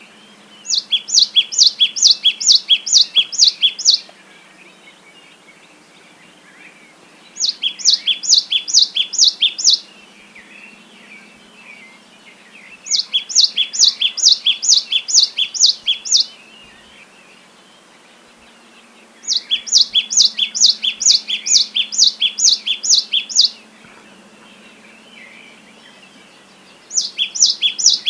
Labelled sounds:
Cinereous Tit (Parus cinereus)
- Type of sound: song
- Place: Nuwara Eliya (near Pattipola), Nuwara Eliya, Central Province, Sri Lanka
- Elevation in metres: 1900
- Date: 2007-03-11 05:45
- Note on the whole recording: One in low trees next to Pattipola entrance gate, at km 21-22, at first light. Same bird as XC625315,XC625316